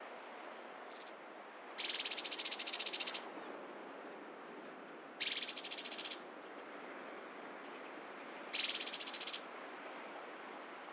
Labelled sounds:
Grey Thrasher (Toxostoma cinereum)
- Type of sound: call
- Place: Cabo Pulmo, Baja California Sur, Mexico
- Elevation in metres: 20
- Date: 2018-10-22 06:45
- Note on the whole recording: Bird roosted in a large Palo Verde every night we were present (5 nights prior). Different bird calls first and can be heard in the background. These calls would often be given if someone woke up during the night and made a sound or turned a light on. Calls also made at first light up to dawn but not heard during the day (birds would sing during the day). This call would often get several birds calling as well as nearby Northern Mockingbirds. Same bird as XC441000 and adjacent to the bird in XC441001. High pass filter ran and amplified. Domestic chicken and introduced House Gecko calling in the background as well